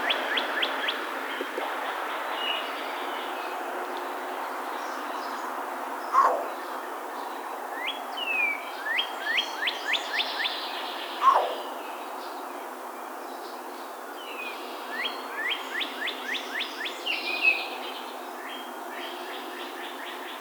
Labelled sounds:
Green Heron (Butorides virescens)
- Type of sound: call